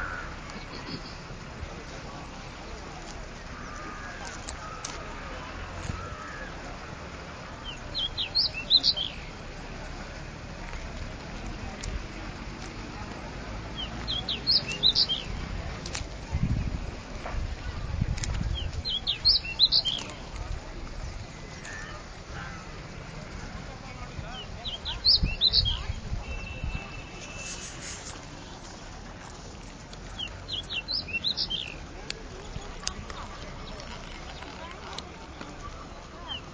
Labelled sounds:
Pied Bush Chat (Saxicola caprata)
- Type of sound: song